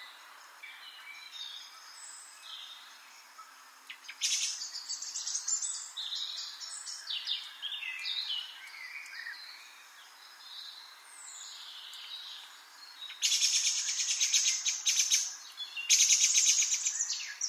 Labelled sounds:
Song Thrush (Turdus philomelos)